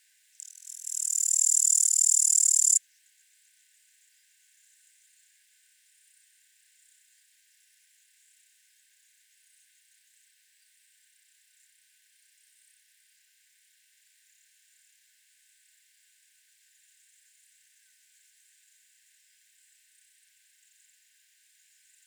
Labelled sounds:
Upland Green Bush-cricket (Tettigonia cantans)
- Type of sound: calling song
- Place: Val di Gorgo, Fanano, Province of Modena, Emilia-Romagna, Italy
- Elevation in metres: 1600
- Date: 2007-07-29 16:30